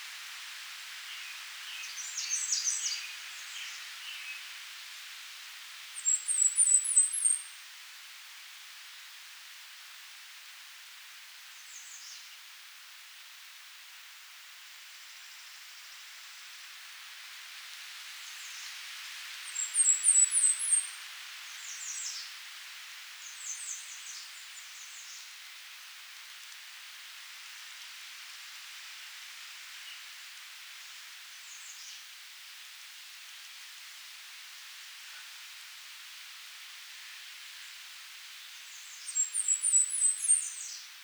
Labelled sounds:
Blackburnian Warbler (Setophaga fusca)
- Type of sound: song